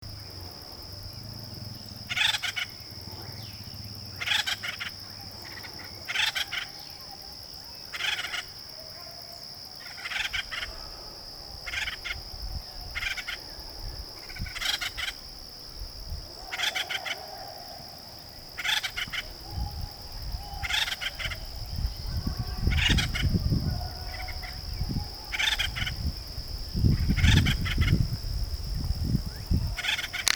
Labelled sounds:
Acorn Woodpecker (Melanerpes formicivorus)
- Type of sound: song
- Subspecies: lineatus
- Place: Aldea las Hojas, Area Protegida Trinacional [Trifinio] Montecristo, Ocotepeque, Honduras
- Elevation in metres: 2000
- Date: 2016-07-10 10:30